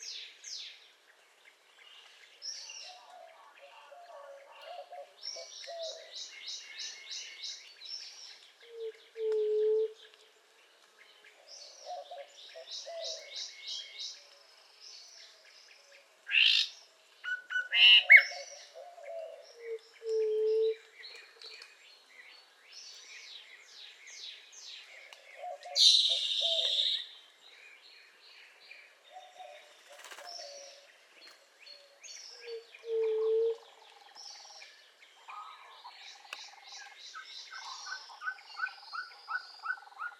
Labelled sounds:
Sinaloa Wren (Thryophilus sinaloa)